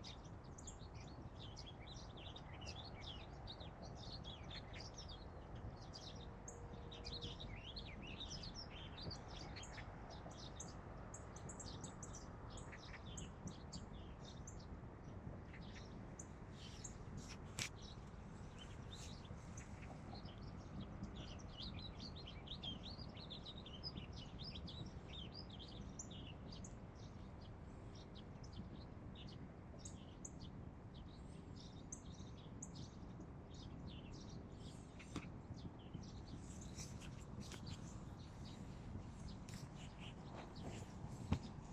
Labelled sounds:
Rustic Bunting (Emberiza rustica)
- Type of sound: song